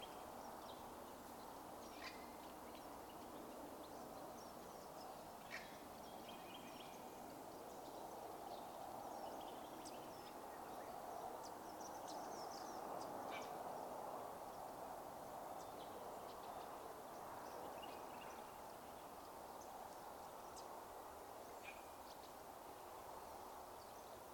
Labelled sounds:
Varied Sittella (Daphoenositta chrysoptera)
- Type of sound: call
- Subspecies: pileata
- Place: Kangaroo Gully, City of Armadale, Western Australia, Australia
- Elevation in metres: 220
- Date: 2022-01-20 06:00
- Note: A number of birds (approximately 8) moving through the canopy around the recordist. Weather sunny (cloud cover <5%) and warming